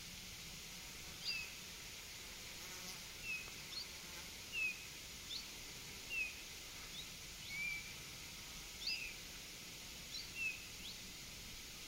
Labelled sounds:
Eurasian Bullfinch (Pyrrhula pyrrhula)
- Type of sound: call